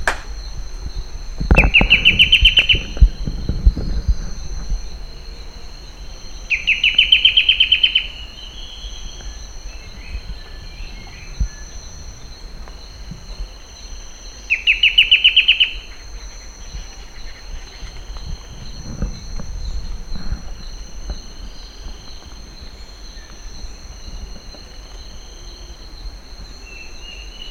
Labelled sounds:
Tinnmaurfugl (Cercomacra tyrannina)
- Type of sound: song